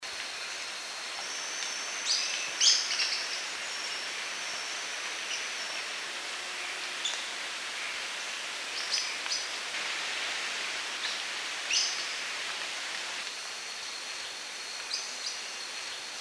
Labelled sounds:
Alagoas Tyrannulet (Phylloscartes ceciliae)
- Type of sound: call, subsong
- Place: Estação Ecológica de Murici, Murici, Alagoas, Brazil
- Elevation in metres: 590
- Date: 2007-04-19 13:20
- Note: DCB 577-5A